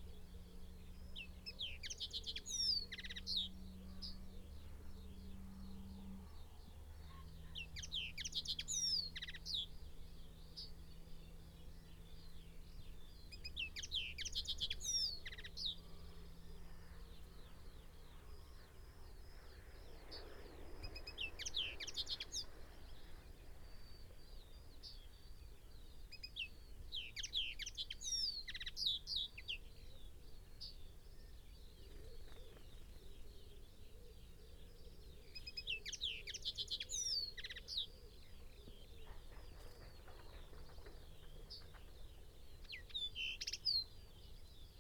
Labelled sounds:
Common Linnet (Linaria cannabina)